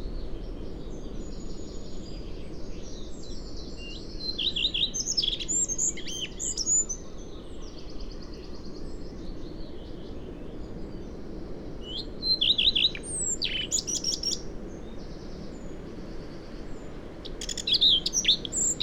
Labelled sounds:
Common Redstart (Phoenicurus phoenicurus)
- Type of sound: song